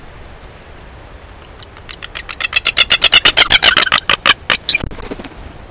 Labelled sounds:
Red-footed Booby (Sula sula)
- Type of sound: call
- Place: Tromelin Island, France
- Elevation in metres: 10
- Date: 2013-04-30 11:00
- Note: Adult arriving at nest